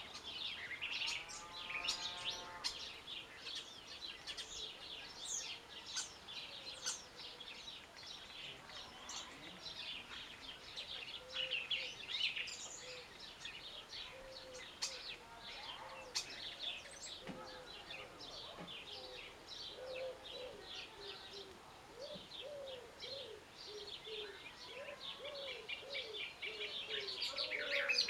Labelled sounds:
Song Thrush (Turdus philomelos)
- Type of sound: song